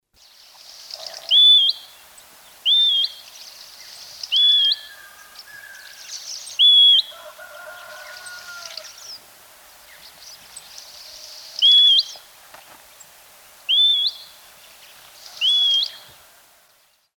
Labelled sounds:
Streak-throated Bush Tyrant (Myiotheretes striaticollis)
- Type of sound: song
- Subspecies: striaticollis
- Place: Loja: Bosque de Hanne, 2 km WSW Utuana, Ecuador
- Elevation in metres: 2500